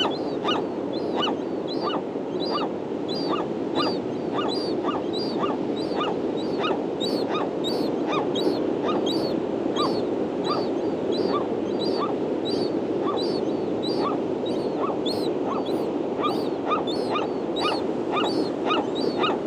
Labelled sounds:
Western Gull (Larus occidentalis)